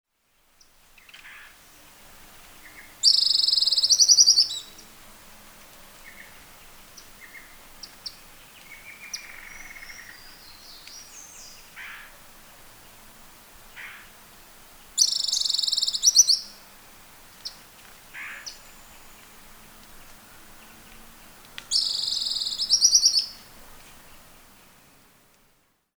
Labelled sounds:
Southern Bristle Tyrant (Pogonotriccus eximius)
- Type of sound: canto
- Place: PE da Cantareira - Núcleo Cabuçu, Brazil
- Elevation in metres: 800
- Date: 2018-05-12 08:30